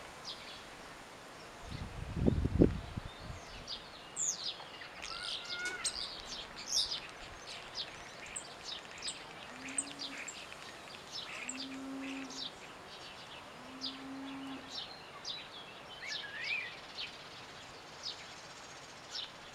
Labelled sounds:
Common Starling (Sturnus vulgaris)
- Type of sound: song